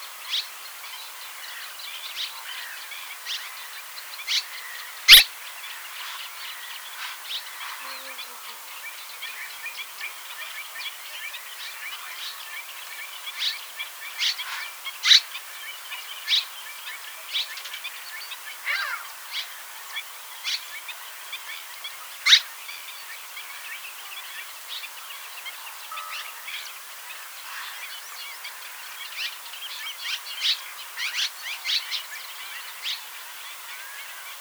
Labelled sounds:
Red-rumped Swallow (Cecropis daurica)